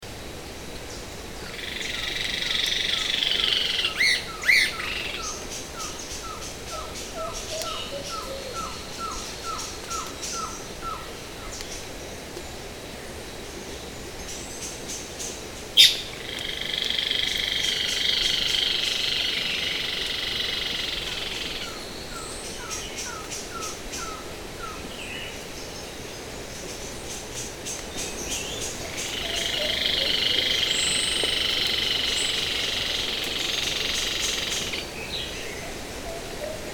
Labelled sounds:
Pale-browed Treehunter (Cichlocolaptes leucophrus)
- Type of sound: song
- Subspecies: leucophrus
- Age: adult
- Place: RPPN Serra Bonita, Camacan-BA, Bahia, Brazil
- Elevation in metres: 800
- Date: 2020-08-02 06:30